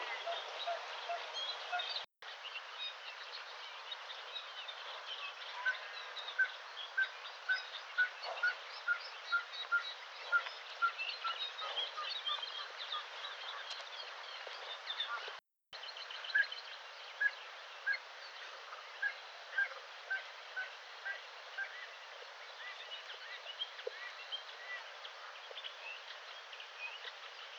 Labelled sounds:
Little Crake (Zapornia parva)
- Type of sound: song